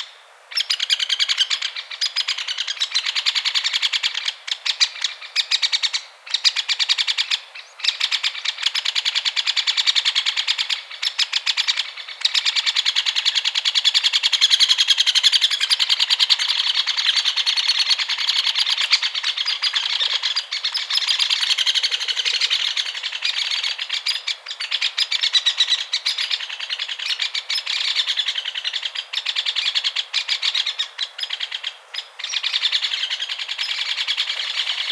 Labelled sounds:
Hairy Woodpecker (Leuconotopicus villosus)
- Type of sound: call